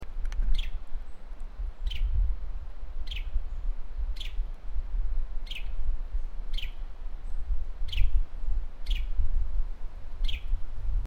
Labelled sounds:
Flame-colored Tanager (Piranga bidentata)
- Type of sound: call
- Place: Sendero Los Quetzales, Alto Chiquero Ranger Station, Chiriqui, Panama
- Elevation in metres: 1600
- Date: 2010-12-16 14:00